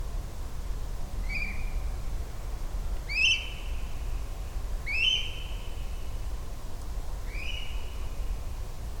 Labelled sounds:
Eurasian Stone-curlew (Burhinus oedicnemus)
- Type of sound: call, flight call
- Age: adult
- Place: Arrondissement de Poitiers (near Liniers), Vienne, Nouvelle-Aquitaine, France
- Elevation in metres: 130
- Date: 2023-04-05 04:00